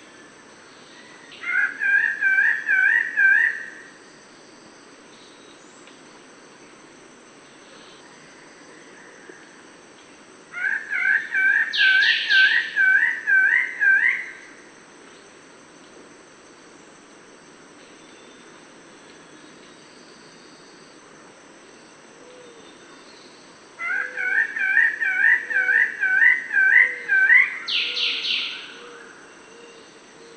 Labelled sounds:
King Bird-of-paradise (Cicinnurus regius)
- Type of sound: call